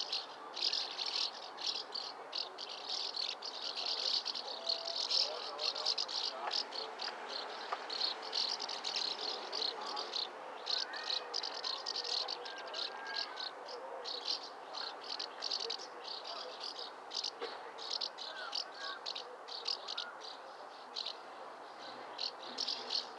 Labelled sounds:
Common House Martin (Delichon urbicum)
- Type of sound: flight call